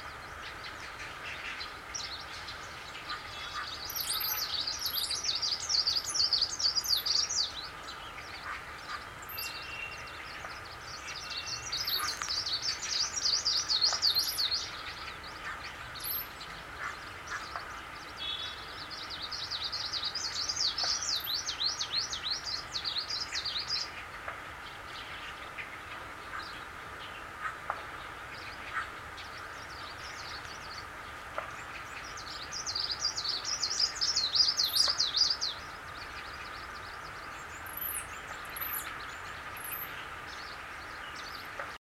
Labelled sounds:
Two-barred Warbler (Phylloscopus plumbeitarsus)
- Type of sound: song